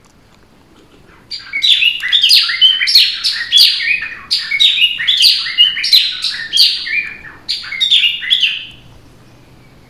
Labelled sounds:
Annam Limestone Babbler (Gypsophila annamensis)
- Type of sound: song
- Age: adult
- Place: Tambon Rong Kwang, Amphoe Rong Kwang, Chang Wat Phrae, Thailand
- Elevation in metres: 260
- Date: 2021-02-16 16:00